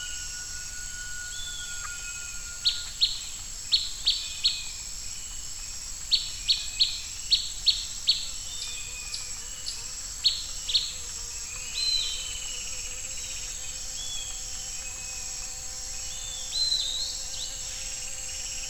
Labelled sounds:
Blackish Pewee (Contopus nigrescens)
- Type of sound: call